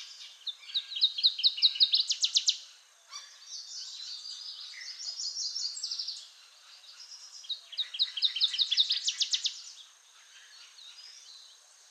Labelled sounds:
Northern Waterthrush (Parkesia noveboracensis)